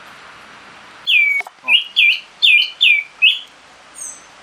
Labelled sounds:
Greenish Schiffornis (Schiffornis virescens)
- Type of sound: song
- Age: adult
- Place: Alto Paraíso de Goiás, Alto Paraíso de Goiás, Goiás, Brazil
- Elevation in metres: 1200
- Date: 2021-06-22 9:44